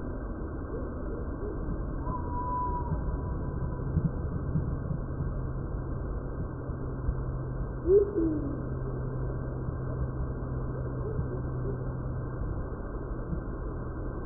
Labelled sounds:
Eurasian Eagle-Owl (Bubo bubo)
- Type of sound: call